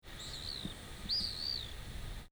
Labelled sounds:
Pacific Swift (Apus pacificus)
- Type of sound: call
- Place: Kurnell, New South Wales, Australia
- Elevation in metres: 10
- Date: 2016-01-14 11:00
- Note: Part of a feeding flock of over 50 birds